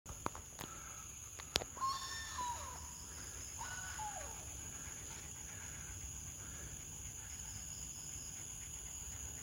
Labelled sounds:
Buffy Fish Owl (Ketupa ketupu)
- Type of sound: call
- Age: adult
- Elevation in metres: 30
- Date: 2020-04-18 22:30